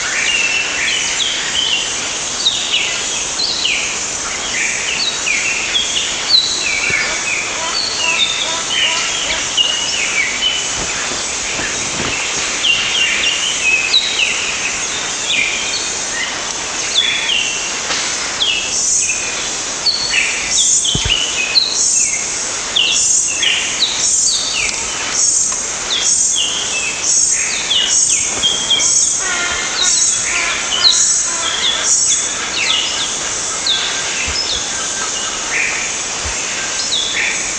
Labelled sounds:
Waller's Starling (Onychognathus walleri)
- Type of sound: song
- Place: Ukami Forest, Udzungwa Mts, Iringa Region, Tanzania
- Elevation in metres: 1140
- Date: 2003-03-21
- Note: Poor recording. Towards end a nosy cricket